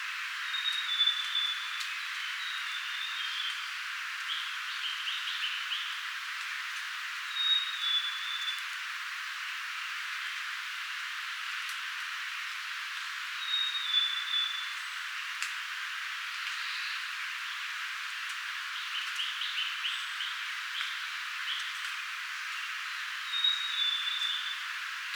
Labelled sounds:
Swynnerton's Robin (Swynnertonia swynnertoni)
- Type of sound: call, song
- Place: Vikongwa camp and general area, Ndundulu, Udzungwa Mts, Tanzania
- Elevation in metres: 1385
- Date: 2018-11-02 06:16